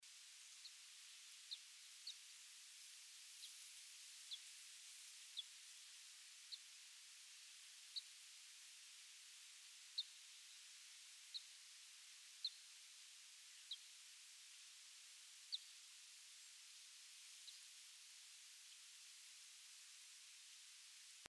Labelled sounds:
Ortolan Bunting (Emberiza hortulana)
- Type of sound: call, flight call, migration, trekroep
- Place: Zweefvliegveld Maldens Vlak, Heumen, Gelderland, Netherlands
- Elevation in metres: 30
- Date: 2018-08-16 08:40